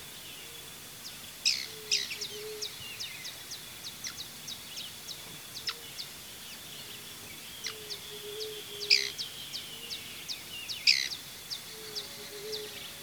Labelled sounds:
Sclater's Tyrannulet (Phyllomyias sclateri)
- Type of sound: dawn song